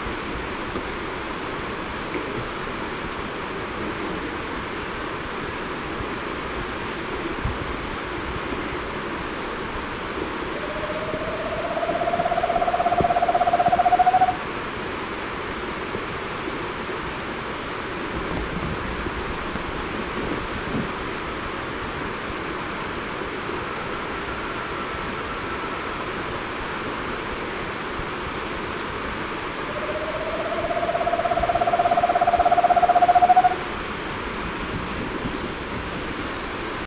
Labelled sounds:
Giant Antpitta (Grallaria gigantea)
- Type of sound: song